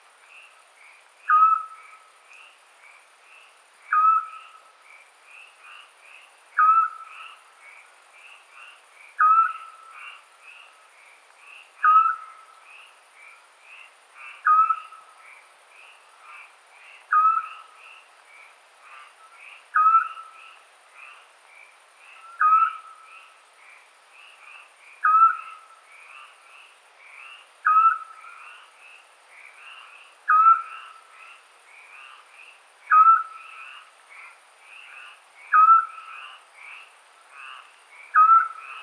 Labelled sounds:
Eurasian Scops Owl (Otus scops)
- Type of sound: song
- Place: Hyères, Var, Provence-Alpes-Côte d'Azur, France
- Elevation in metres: 60
- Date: 2017-06-20 23:00